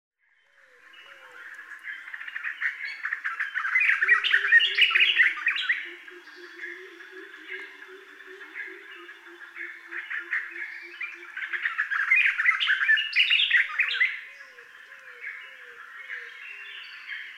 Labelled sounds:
Little Greenbul (Eurillas virens)